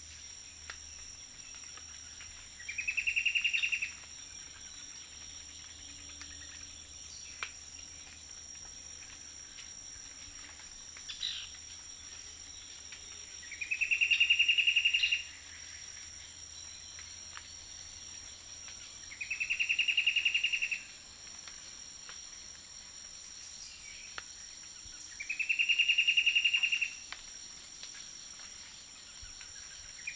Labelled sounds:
Dusky Antbird (Cercomacroides tyrannina)
- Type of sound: song